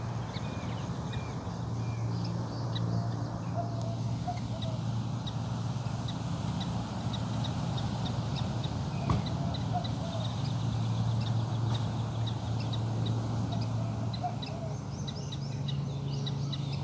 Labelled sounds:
Long-tailed Finch (Poephila acuticauda)
- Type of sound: call
- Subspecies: hecki
- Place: Moth Block (Casuarina Coastal Reserve Land Care Group) (near Tiwi), Darwin Municipality, Northern Territory, Australia
- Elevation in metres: 10
- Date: 2021-10-06 07:32